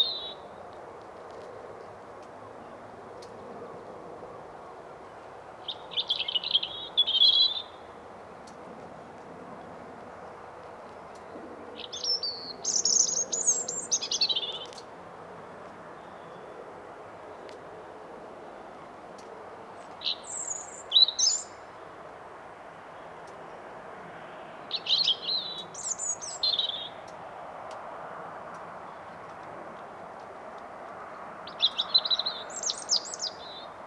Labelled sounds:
European Robin (Erithacus rubecula)
- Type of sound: song